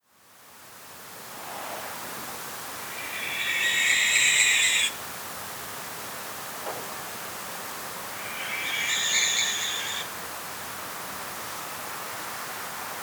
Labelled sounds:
Western Barn Owl (Tyto alba)
- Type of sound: flight call
- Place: São Pedro (near Faro), Faro, Faro, Portugal
- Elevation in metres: 10
- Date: 2019-11-21 20:41